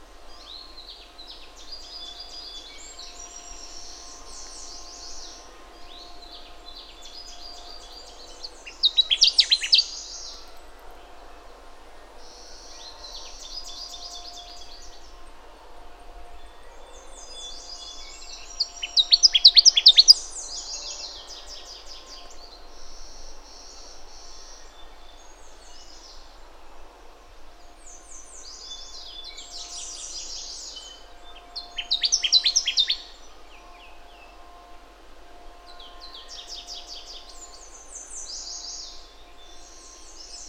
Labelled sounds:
Connecticut Warbler (Oporornis agilis)
- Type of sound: song